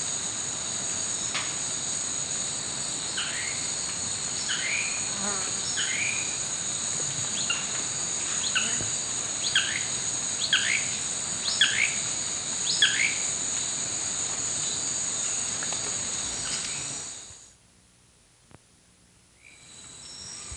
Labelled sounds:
Blue-crowned Manakin (Lepidothrix coronata)
- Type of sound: call